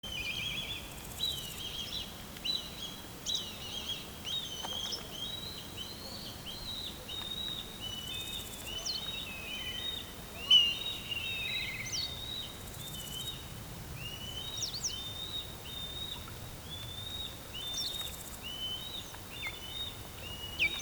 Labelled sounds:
Black Kite (Milvus migrans)
- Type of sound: begging call, call
- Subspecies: lineatus
- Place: Yurinskiy Rayon, Mari El Republic, Russian Federation
- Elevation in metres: 70
- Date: 2019-08-21 10:30